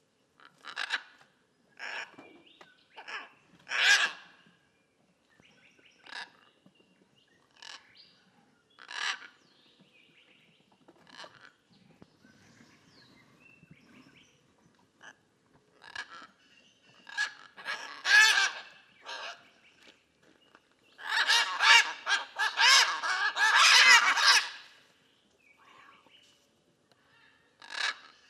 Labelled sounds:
Military Macaw (Ara militaris)
- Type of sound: call